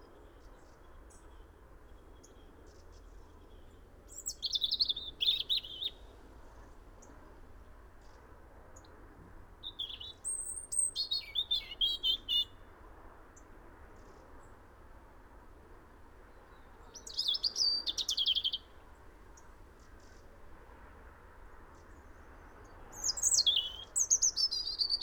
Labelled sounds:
European Robin (Erithacus rubecula)
- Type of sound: song